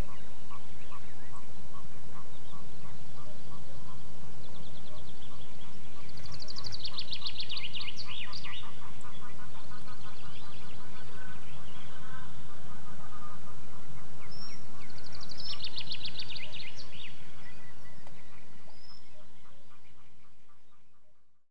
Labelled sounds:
Red-throated Loon (Gavia stellata)